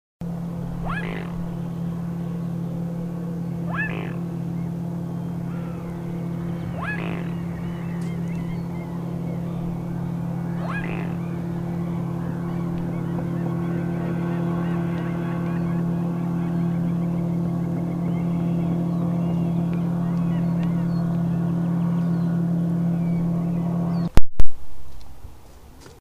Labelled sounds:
Mute Swan (Cygnus olor)
- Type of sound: alarm call
- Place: Lokkevika, Sarpsborg, Ostfold, Norway
- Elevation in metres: 0
- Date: 2004-04-08 12:00
- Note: Noise from motor boat